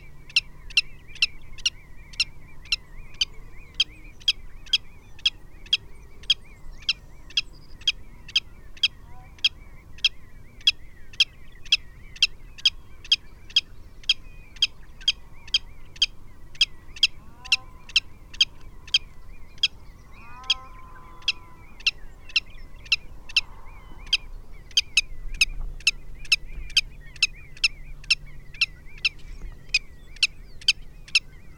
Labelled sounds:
Willet (Tringa semipalmata)